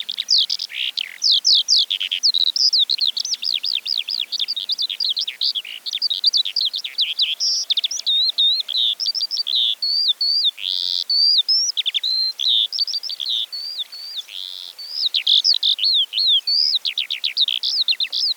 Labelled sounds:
Eurasian Skylark (Alauda arvensis)
- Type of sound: song
- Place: Ostvorpommern (near Ziethen), Mecklenburg-Vorpommern, Germany
- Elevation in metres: 0
- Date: 2021-05-02 14:55